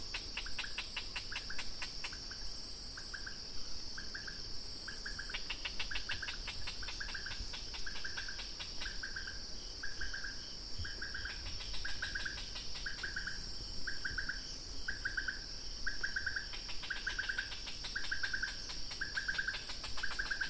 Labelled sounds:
Speckled Tinkerbird (Pogoniulus scolopaceus)
- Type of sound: song
- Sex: female, male, uncertain
- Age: adult
- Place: Kinkiizi (near Buhoma), Wilaya ya Kanungu, Mkoa wa Magharibi, Uganda
- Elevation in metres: 1500
- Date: 2005-11-02 13:00
- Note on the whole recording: No modification. Only identified from the recording, the bird was not seen this time. In a more open area nearer the lodges along the main trail